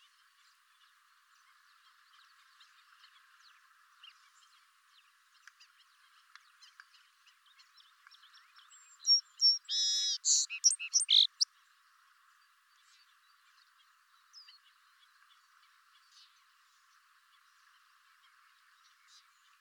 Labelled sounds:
Song Sparrow (Melospiza melodia)
- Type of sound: song